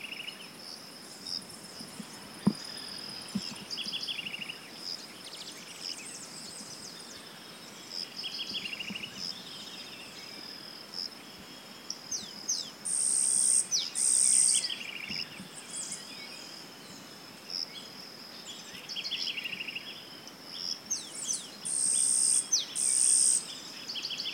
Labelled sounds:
Yellow-browed Sparrow (Ammodramus aurifrons)
- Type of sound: song